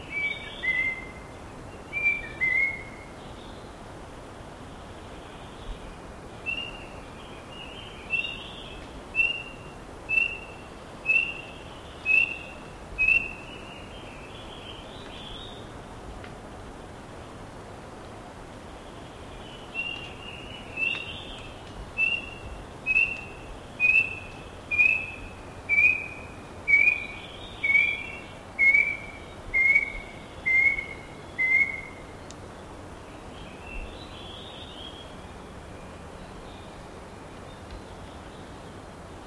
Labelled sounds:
Rusty-breasted Cuckoo (Cacomantis sepulcralis)
- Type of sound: song